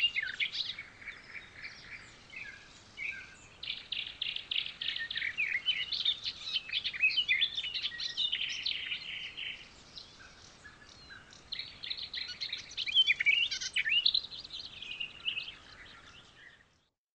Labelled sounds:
Barred Warbler (Curruca nisoria)
- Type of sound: song